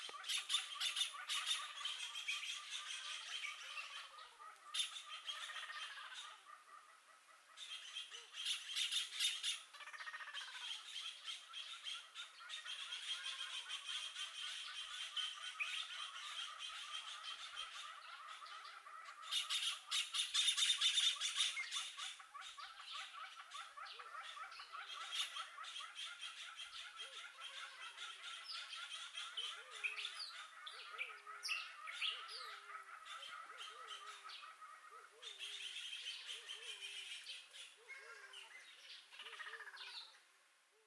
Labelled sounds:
White-billed Buffalo Weaver (Bubalornis albirostris)
- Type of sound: call
- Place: Simal, Fatick, Senegal
- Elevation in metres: 10
- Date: 2015-05-03 07:00
- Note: Several birds at breeding site (colony in tall Kapok tree)